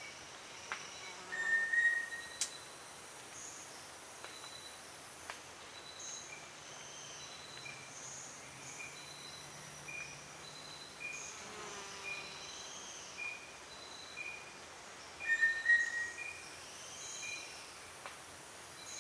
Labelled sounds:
Rufous-breasted Antthrush (Formicarius rufipectus)
- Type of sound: song